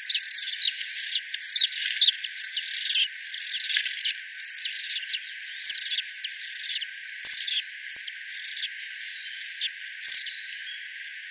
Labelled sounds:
European Pied Flycatcher (Ficedula hypoleuca)
- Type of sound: begging call